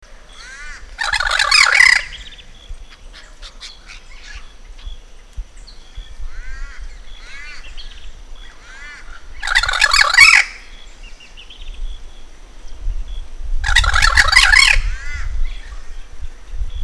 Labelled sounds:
Cuban Crow (Corvus nasicus)
- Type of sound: call
- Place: Finca La Belen, Camaguey, Cuba
- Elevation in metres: 120
- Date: 2014-12-01 07:30
- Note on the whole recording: Open woodland